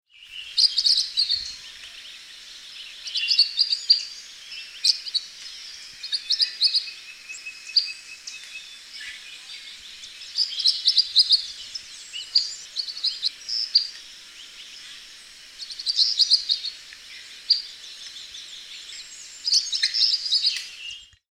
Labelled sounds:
Spectacled Parrotlet (Forpus conspicillatus)
- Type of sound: call
- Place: RNA Reinita Cielo Azul, San Vicente de Chucurí, Santander, Colombia, 1800m, N
- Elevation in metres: 1800
- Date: 2011-02-01 06:00